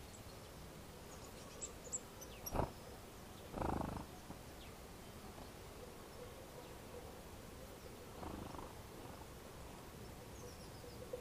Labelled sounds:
Great Tit (Parus major)
- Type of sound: call